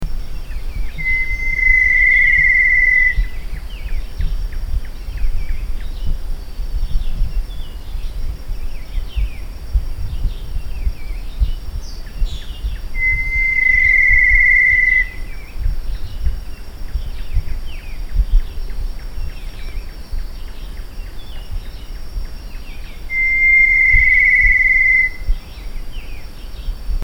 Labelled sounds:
Little Tinamou (Crypturellus soui)
- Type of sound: call
- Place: Estação Veracruz, Porto Seguro, BA, Brazil
- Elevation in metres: 70
- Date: 2012-10-21 06:00
- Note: FNJV 29830 - Casa da Floresta